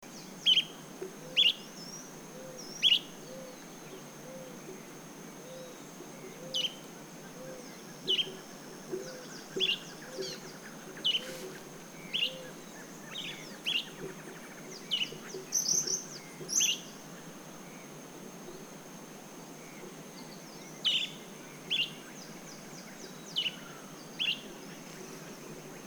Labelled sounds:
Bran-colored Flycatcher (Myiophobus fasciatus)
- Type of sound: song
- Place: RPPN Estação Veracel, Porto Seguro, Bahia, Brazil
- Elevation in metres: 90
- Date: 2014-09-22 06:30
- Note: FCF01312 - Fonoteca Casa da Floresta